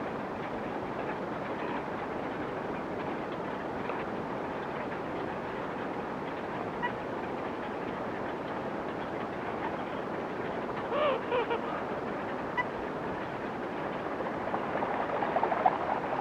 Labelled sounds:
American Coot (Fulica americana)
- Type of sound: call